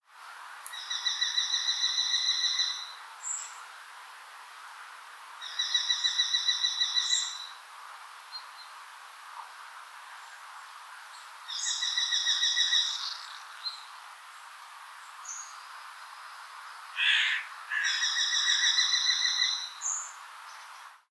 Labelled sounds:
Eurasian Sparrowhawk (Accipiter nisus)
- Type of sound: call
- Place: Lausanne, Lausanne, Vaud, Switzerland
- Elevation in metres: 400
- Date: 2021-08-04 15:00